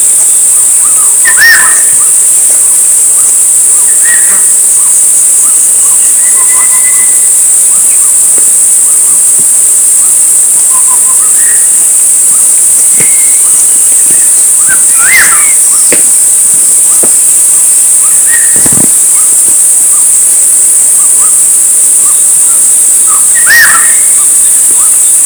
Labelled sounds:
Slender-billed Oriole (Oriolus tenuirostris)
- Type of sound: call
- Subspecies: tenuirostris
- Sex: male
- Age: adult
- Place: San Ju, Doi Lang, Fang, Chiangmai, Thailand
- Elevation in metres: 1700
- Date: 2024-03-02 06:30